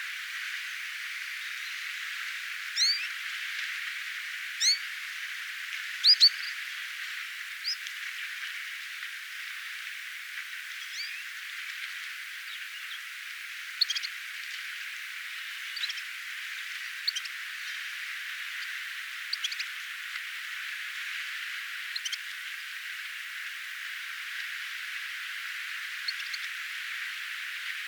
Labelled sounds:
Atlantic Canary (Serinus canaria)
- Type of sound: call